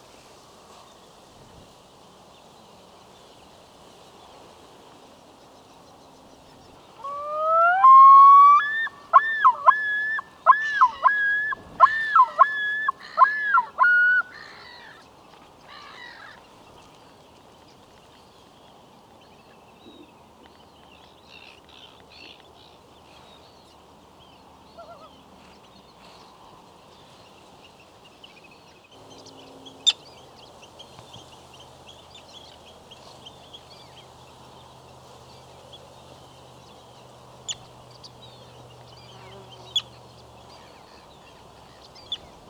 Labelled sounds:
Common Loon (Gavia immer)